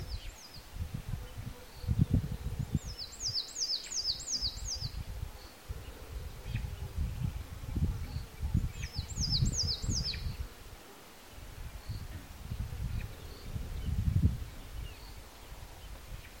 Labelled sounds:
Cabanis's Bunting (Emberiza cabanisi)
- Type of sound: song
- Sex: male
- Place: Choma, Southern, Zambia
- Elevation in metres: 1400
- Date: 2015-02-10 08:30
- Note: A male bird calling from an elevated exposed branch